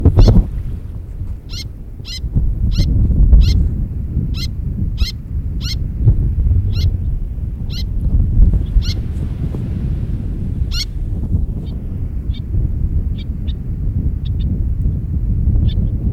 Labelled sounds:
Little Tern (Sternula albifrons)
- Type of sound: call
- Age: adult
- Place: Wadden Sea National Park (near Rømø), Tønder Municipality, Region of Southern Denmark, Denmark
- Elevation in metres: 0
- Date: 2021-07-11 12:00